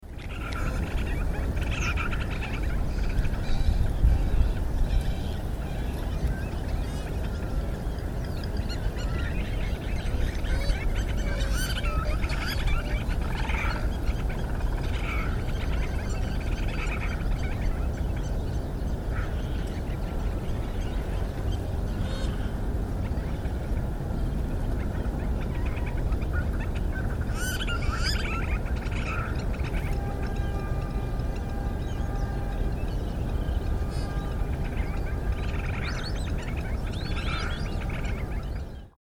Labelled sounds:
Black Crake (Zapornia flavirostra)
- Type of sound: call
- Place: Technopôle, Dakar, Senegal
- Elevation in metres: 1
- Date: 2013-01-13 10:00
- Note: probably two birds (duet call), calling in dense typhus reedbed